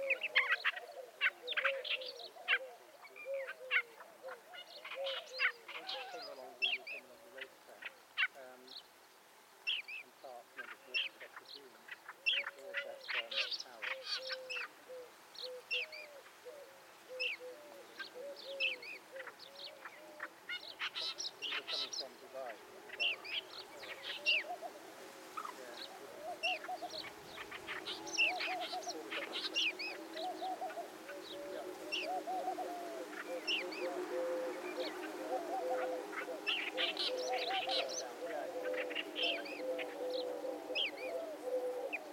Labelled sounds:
Basra Reed Warbler (Acrocephalus griseldis)
- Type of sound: song